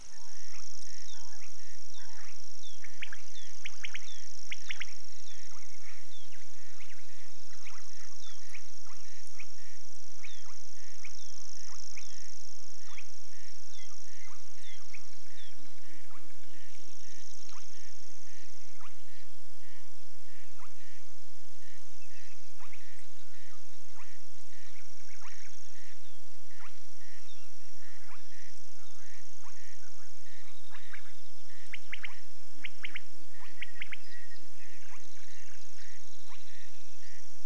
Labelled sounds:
Common Quail (Coturnix coturnix)
- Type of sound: song
- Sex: male
- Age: adult
- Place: Lawki Swamp, Biebrza NP, Gm. Trzcianne, moniecki, podlaskie, Poland
- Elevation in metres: 100
- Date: 2020-06-16 3:00
- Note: swamp, automatic record